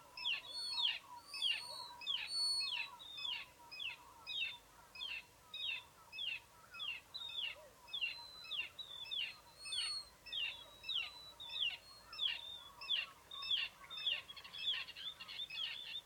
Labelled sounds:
Black Guillemot (Cepphus grylle)